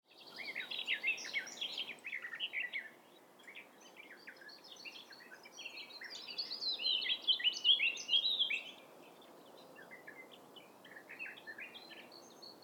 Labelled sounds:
Eurasian Blackcap (Sylvia atricapilla)
- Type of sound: song
- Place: Furnes, Hosbjor, county of Hedmark, Norway
- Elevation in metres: 420
- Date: 2013-05-25 13:30